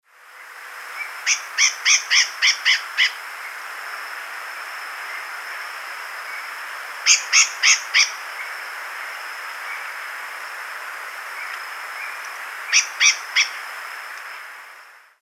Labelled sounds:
Grey-hooded Flycatcher (Mionectes rufiventris)
- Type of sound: song
- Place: Puerto Iguazu, Misiones, Argentina
- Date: 1998-09-29